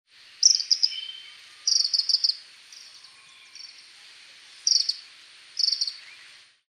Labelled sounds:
African Palm Swift (Cypsiurus parvus)
- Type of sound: call
- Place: Amani nature reserve, Tanga, Tanzania
- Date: 2019-11-04 11:30